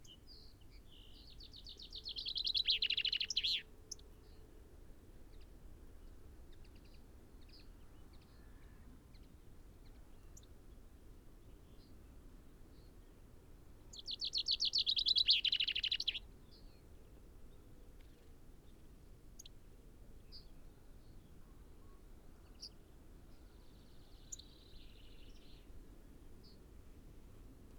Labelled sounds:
Common Chaffinch (Fringilla coelebs)
- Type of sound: song
- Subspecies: coelebs
- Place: Ryedale District, North Yorkshire, England, United Kingdom
- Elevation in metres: 90
- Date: 2021-04-03 07:45